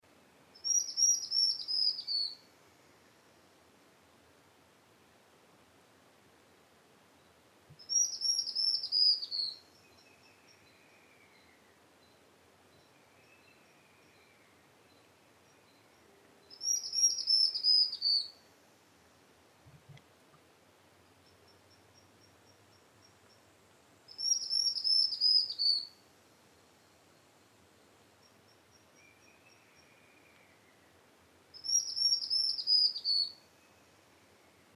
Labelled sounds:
Squamate Antbird (Myrmoderus squamosus)
- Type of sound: song
- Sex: male
- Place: Jardim Melvi, Praia Grande, São Paulo, Brazil
- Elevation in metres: 10
- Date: 2016-09-10 11:30